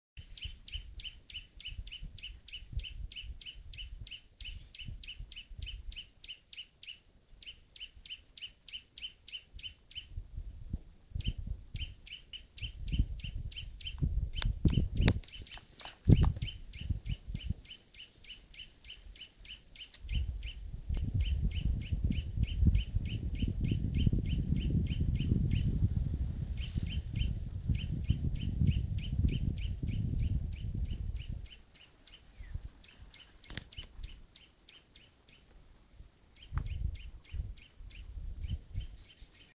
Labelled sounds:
Common Tailorbird (Orthotomus sutorius)
- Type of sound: call
- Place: Bargur range, Tamaraikarai, Erode, Tamil Nadu, India
- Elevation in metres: 999
- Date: 2013-03-07 09:00
- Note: No changes have been made to the recording. The bird was seen moving from one short tree to another in the process making this call